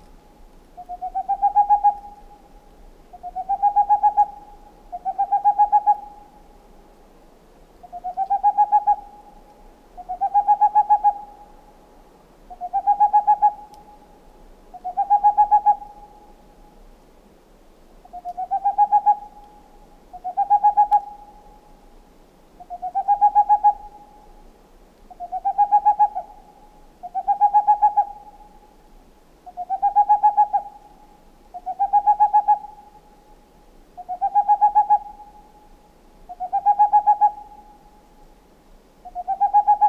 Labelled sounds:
Boreal Owl (Aegolius funereus)
- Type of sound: song